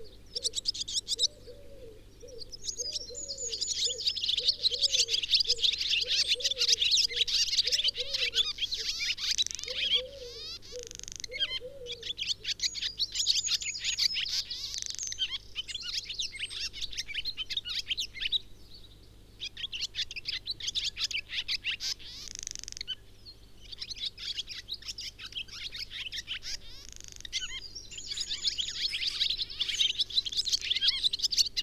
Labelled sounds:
Barn Swallow (Hirundo rustica)